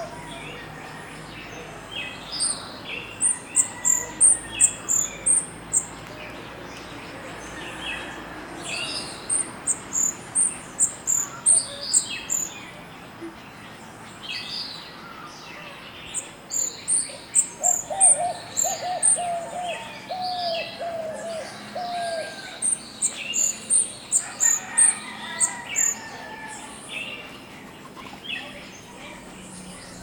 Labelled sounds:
Puerto Rican Spindalis (Spindalis portoricensis)
- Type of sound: song